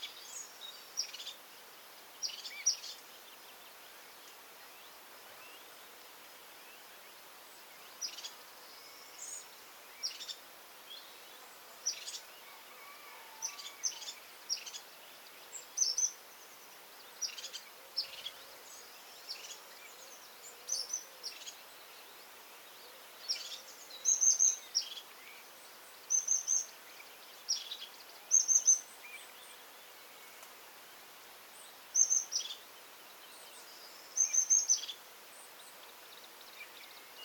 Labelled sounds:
European Crested Tit (Lophophanes cristatus)
- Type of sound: call